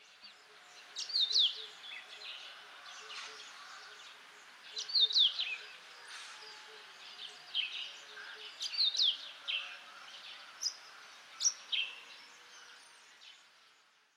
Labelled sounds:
Yellow-fronted Canary (Crithagra mozambica)
- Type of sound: flight call, song
- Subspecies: punctigula
- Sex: male
- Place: Quartier Hippodrome, Yaoundé, Cameroon
- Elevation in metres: 750
- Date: 2014-12-14 08:30
- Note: Single bird singing a few phrases, then flying off